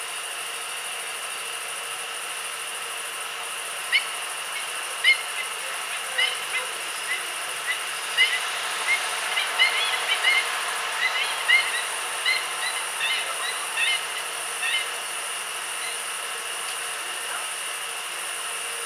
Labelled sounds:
Black-winged Stilt (Himantopus himantopus)
- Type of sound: nocturnal flight call
- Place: Montpellier, Hérault, Occitanie, France
- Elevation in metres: 40
- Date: 2023-07-03 23:58